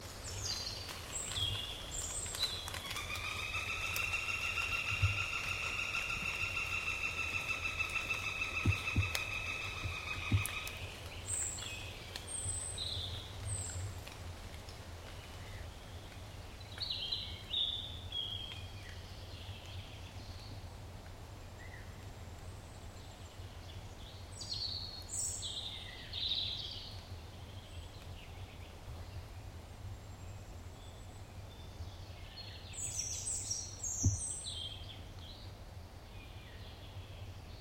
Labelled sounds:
Northern Goshawk (Accipiter gentilis)
- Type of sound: call
- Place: Poitiers, Vienne, Nouvelle-Aquitaine, France
- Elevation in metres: 110
- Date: 2018-06-18 09:00
- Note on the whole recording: Calls from an adult perched not far from the nest (4 young). The location is deliberately incorrect